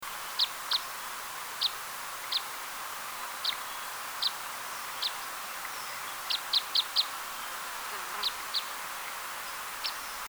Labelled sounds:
Red Crossbill (Loxia curvirostra)
- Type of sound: call
- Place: Mt Baker-Snoqualmie NF, Washington (not exact location), United States
- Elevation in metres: 1200
- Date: 2015-06-16 14:00
- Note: [Type (3) determined by Alan Knue]